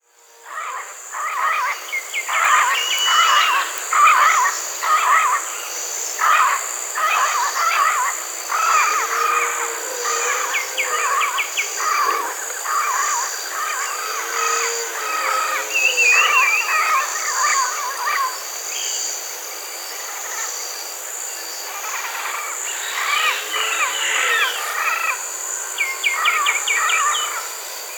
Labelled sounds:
Yellow-crowned Amazon (Amazona ochrocephala)
- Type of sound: flight call
- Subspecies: ochrocephala
- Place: Finca La Bretaña, Vereda Guaracuara, San Luis de Palenque, Casanare, Colombia
- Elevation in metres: 190
- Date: 2012-07-08 06:15
- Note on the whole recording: Bosque de galeria, 20 m del mic.Reference:OHMJPLCB0000